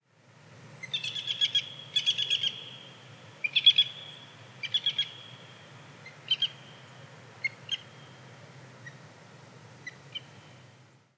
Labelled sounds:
Grey-headed Woodpecker (Picus canus)
- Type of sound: flight call
- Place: Kåddis, Umeå, Västerbottens län, Sweden
- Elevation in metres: 60
- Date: 2022-10-31 17:00